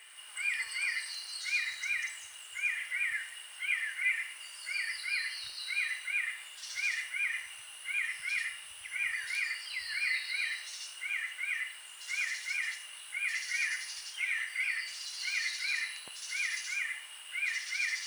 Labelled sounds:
Yellow-browed Camaroptera (Camaroptera superciliaris)
- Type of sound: song
- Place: Parc National de la Forêt du Banco, Abidjan, Ivory Coast
- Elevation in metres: 30
- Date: 2017-04-08 11:30